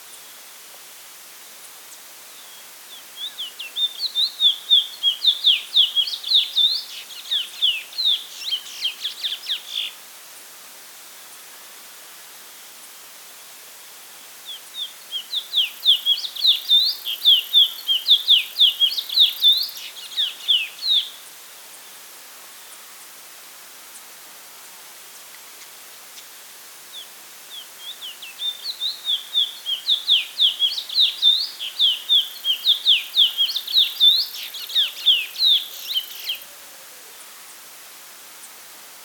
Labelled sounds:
Chestnut-bellied Seed Finch (Sporophila angolensis)
- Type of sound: song
- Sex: male
- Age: adult
- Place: Cerro Asunto, Bautista Saavedra, Departamento de La Paz, Bolivia
- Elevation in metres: 1500
- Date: 2021-12-11 14:23